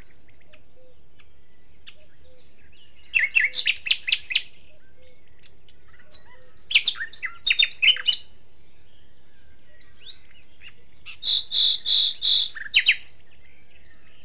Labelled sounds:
Common Nightingale (Luscinia megarhynchos)